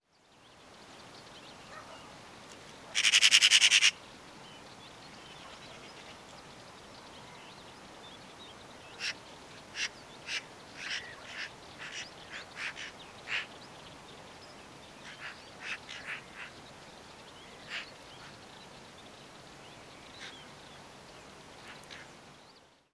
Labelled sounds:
Eurasian Magpie (Pica pica)
- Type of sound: different calls
- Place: Marjal dels Moros (Sagunt), Valencia, Comunidad Valenciana 0 call, Spain
- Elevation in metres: 2
- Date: 2020-06-11 06:28